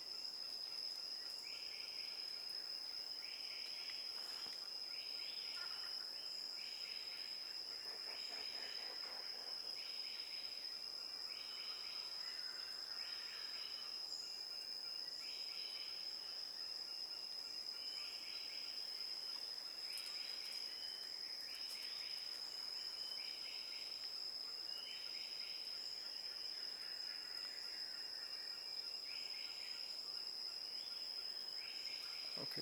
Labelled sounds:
Dusky Long-tailed Cuckoo (Cercococcyx mechowi)
- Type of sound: song